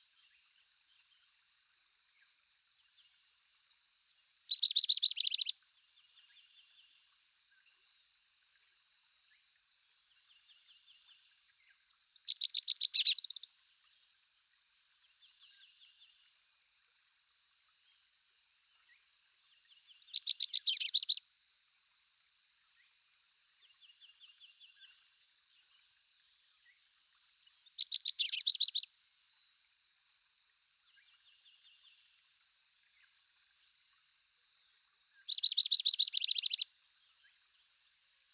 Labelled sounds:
Oaxaca Sparrow (Aimophila notosticta)
- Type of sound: song